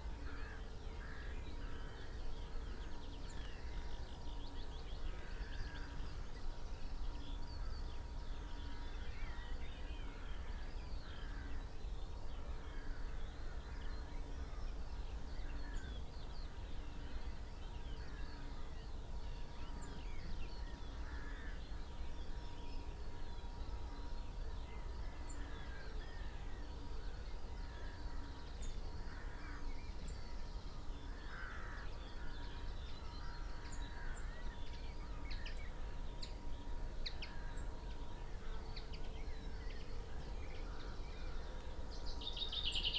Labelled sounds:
Carrion Crow (Corvus corone)